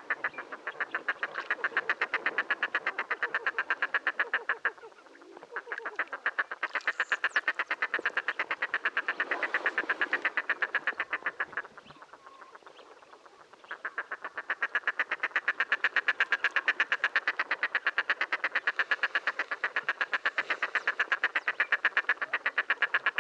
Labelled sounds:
Crested Duck (Lophonetta specularioides)
- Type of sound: call